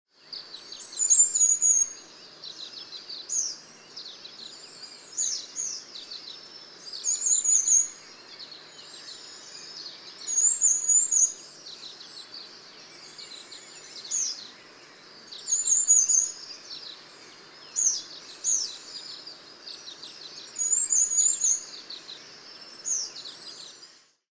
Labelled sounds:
Yellow-breasted Warbler (Phylloscopus montis)
- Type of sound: call, song
- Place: Mount Kinabalu lower slopes, Sabah, Borneo, Malaysia
- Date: 2017-02-04 06:30